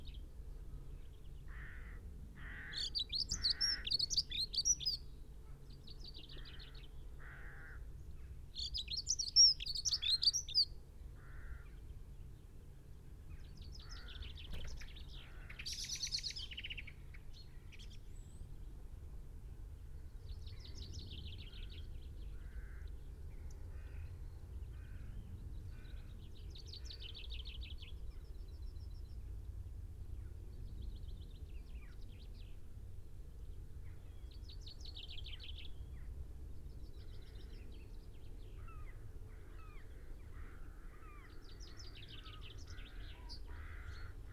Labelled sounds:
Dunnock (Prunella modularis)
- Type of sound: song
- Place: Ryedale District (near West Lutton), North Yorkshire, England, United Kingdom
- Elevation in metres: 90
- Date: 2017-03-06 07:23